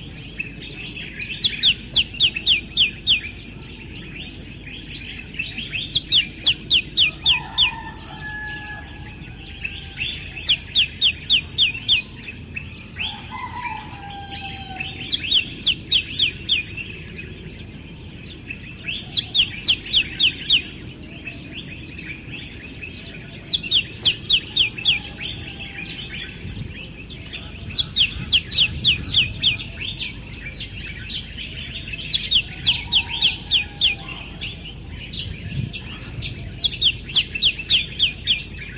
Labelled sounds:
Splendid Sunbird (Cinnyris coccinigastrus)
- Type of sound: song